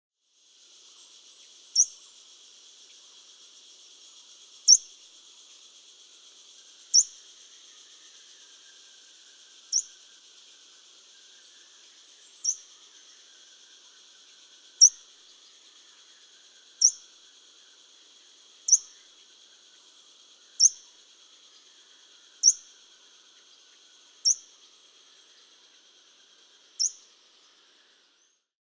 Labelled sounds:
Chestnut-headed Tesia (Cettia castaneocoronata)
- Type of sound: call
- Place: Eagle Nest, Bompu camp area, Arrunachal Pradesh, India
- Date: 2018-04-03 09:00